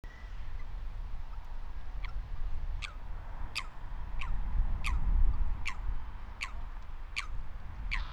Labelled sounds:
Eurasian Coot (Fulica atra)
- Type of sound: call
- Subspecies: atra
- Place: Fiume Entella, Lavagna (GE), Italy
- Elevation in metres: 10
- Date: 2016-12-25 10:00
- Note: Two birds vocalizing near the mouth of river Entella. There was a total of 20 E. coots in the area